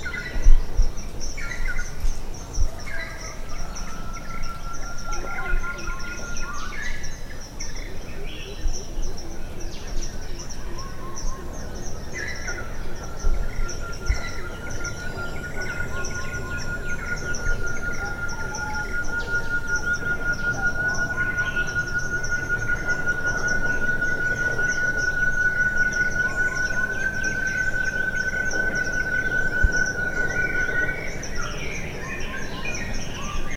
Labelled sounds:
Orange-necked Partridge (Arborophila davidi)
- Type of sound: song